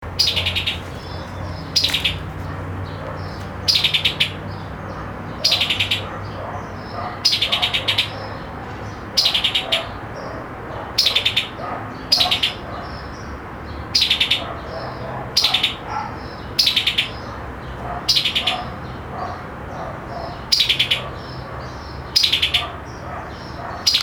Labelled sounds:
Summer Tanager (Piranga rubra)
- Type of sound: call
- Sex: male
- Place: Colonia Lomas del Toncontin, Tegucigalpa, Francisco Morazán, Honduras
- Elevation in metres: 1000
- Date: 2018-01-15 06:30
- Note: Mature male calling close to me [2mts distance]